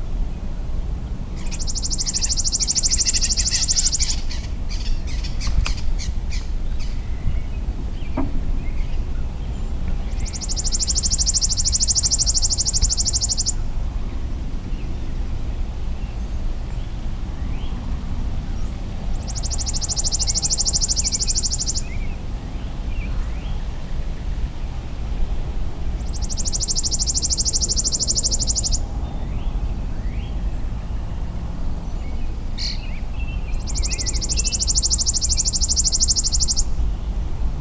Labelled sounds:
Chipping Sparrow (Spizella passerina)
- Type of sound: song